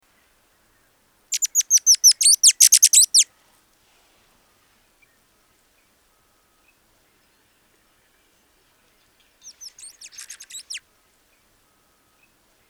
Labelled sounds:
Blue-mantled Thornbill (Chalcostigma stanleyi)
- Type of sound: call
- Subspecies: stanleyi
- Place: Papallacta Pass, Napo, Ecuador
- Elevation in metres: 4500
- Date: 2013-02-08 09:30
- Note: natural vocalization; calls from a bird (unsure of the sex) perched on a short shrub in the paramo, first at close range, and then further away